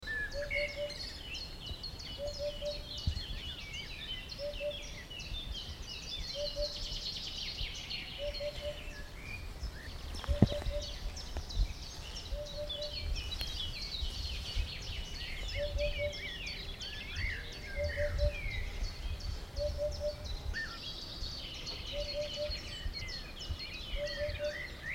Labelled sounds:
Eurasian Hoopoe (Upupa epops)
- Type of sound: song
- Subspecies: epops
- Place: Roinville, Essonne, Île-de-France, France
- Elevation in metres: 130
- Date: 2017-05-05 10:00
- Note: Bird singing in a tree during 10 minutes, then leave the area